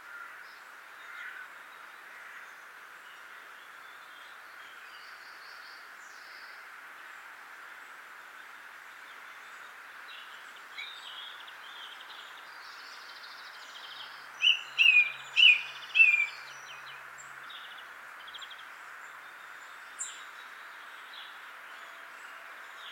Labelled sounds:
Song Thrush (Turdus philomelos)